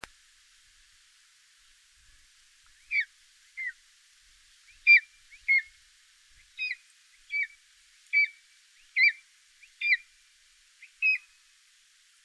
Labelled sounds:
Greater Spotted Eagle (Clanga clanga)
- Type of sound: call
- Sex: female
- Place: Rivnens'ka city council (near Rivne), Rivnens'ka oblast, Ukraine
- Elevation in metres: 180
- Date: 2015-05-06 18:00